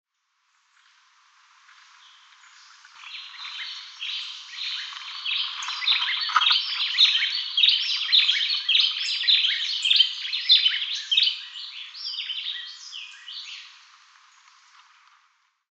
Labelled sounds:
Grey-breasted Wood Wren (Henicorhina leucophrys)
- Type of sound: song
- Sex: female, male
- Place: Sierra de Ocotitlan, Mexico
- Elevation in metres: 1440
- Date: 2016-03-01 13:00
- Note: Thanks to O. Marin-Gomez for the correct ID